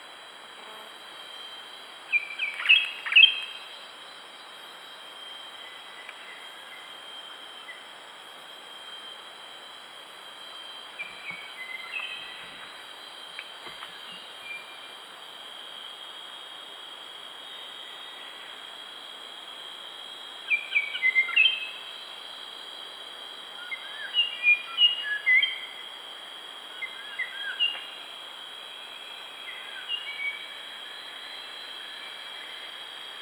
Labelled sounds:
Spotted Fantail (Rhipidura perlata)
- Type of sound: song